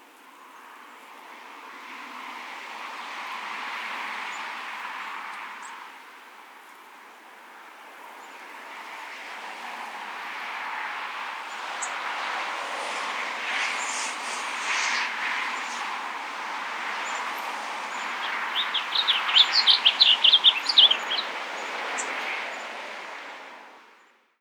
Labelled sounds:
Blue Grosbeak (Passerina caerulea)